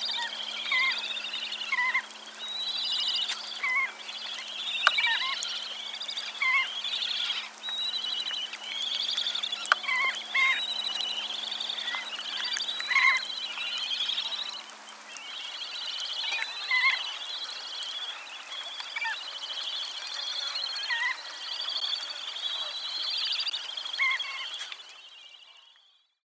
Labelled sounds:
Crab-plover (Dromas ardeola)
- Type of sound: call